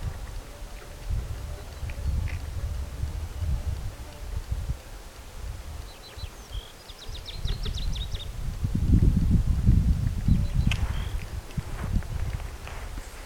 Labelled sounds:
Dusky Warbler (Phylloscopus fuscatus)
- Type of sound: song
- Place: Khonuu, Momskiy Natsional'nyy Ulus, Sakha Republic, Russian Federation
- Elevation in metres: 200
- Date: 2021-06-04 09:00